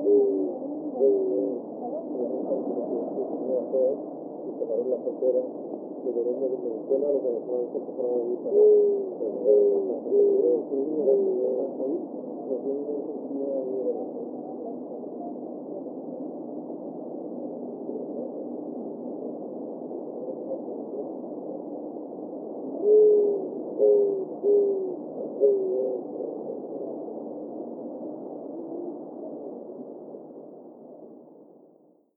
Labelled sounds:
Eared Dove (Zenaida auriculata)
- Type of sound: song